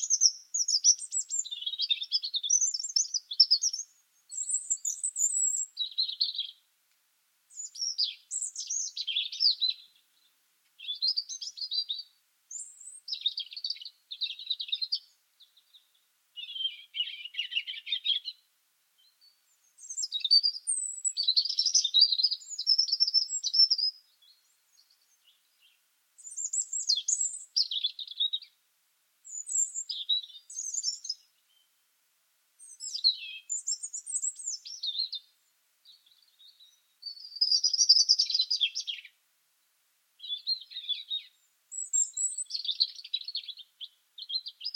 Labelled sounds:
European Robin (Erithacus rubecula)
- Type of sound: song